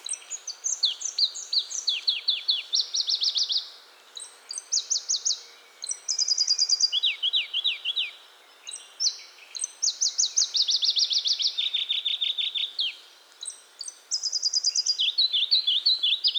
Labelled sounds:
Pallas's Leaf Warbler (Phylloscopus proregulus)
- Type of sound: song
- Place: Bol'shaya Rechka, Irkutsky District, Irkutskaya oblast', Russian Federation
- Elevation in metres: 460
- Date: 2019-06-18 11:00